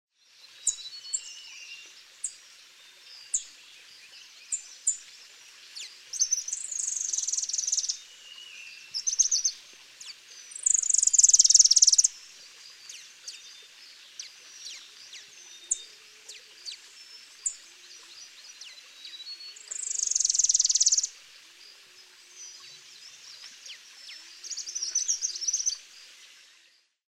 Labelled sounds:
Buff-barred Warbler (Phylloscopus pulcher)
- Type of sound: call, song
- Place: Shilong - Cherrapunjee rd, Meghalaya, India
- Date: 2018-03-28 08:00
- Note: Both (plastic) song and calls